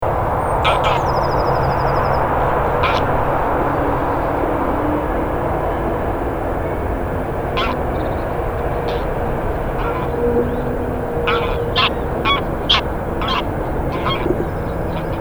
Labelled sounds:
Greylag Goose (Anser anser)
- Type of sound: song
- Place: Ypenburg, Den Haag, Netherlands
- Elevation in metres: 0
- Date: 2010-04-10 16:30